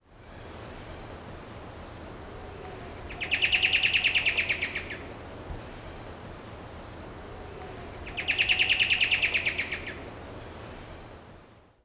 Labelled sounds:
Roraiman Antwren (Herpsilochmus roraimae)
- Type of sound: song
- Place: La Escalera, Bolívar, Venezuela
- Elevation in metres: 1400
- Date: 2015-02-08 00:00